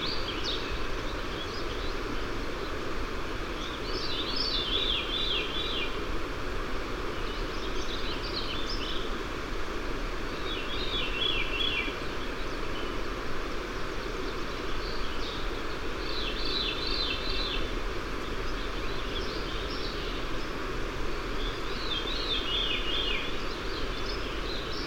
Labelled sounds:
Veery (Catharus fuscescens)